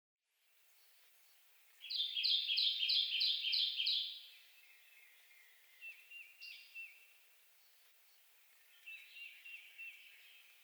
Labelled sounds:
Kentucky Warbler (Geothlypis formosa)
- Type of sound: song
- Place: Mammoth Cave National Park near southern entrance, Kentucky, United States
- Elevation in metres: 240
- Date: 2013-05-23 07:03